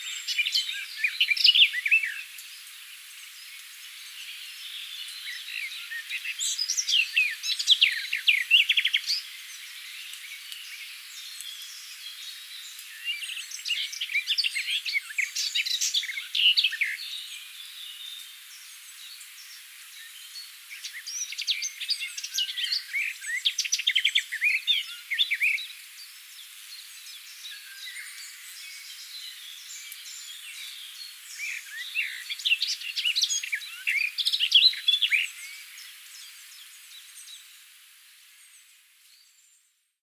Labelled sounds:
Garden Warbler (Sylvia borin)
- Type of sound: song